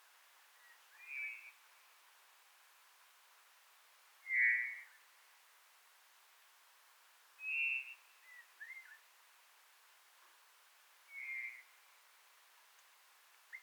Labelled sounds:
Lesser Cuckoo (Cuculus poliocephalus)
- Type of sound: song